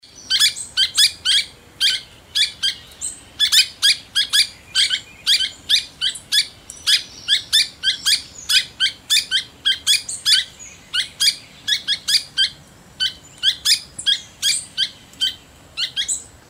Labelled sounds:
Rusty-backed Spinetail (Cranioleuca vulpina)
- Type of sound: call
- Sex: female, male
- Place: Rio Jaguari, Pedreira, São Paulo, Brazil
- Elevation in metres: 600
- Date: 2014-09-03 08:30